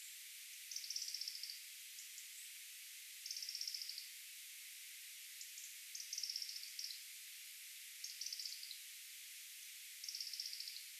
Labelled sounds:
European Robin (Erithacus rubecula)
- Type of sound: call